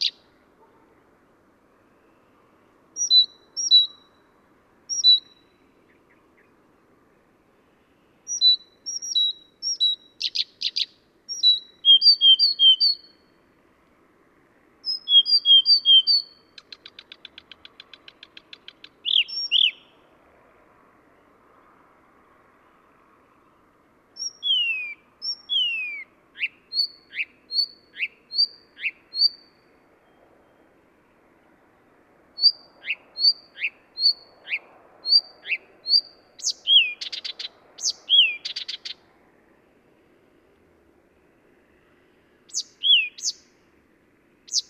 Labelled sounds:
Blyth's Reed Warbler (Acrocephalus dumetorum)
- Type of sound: song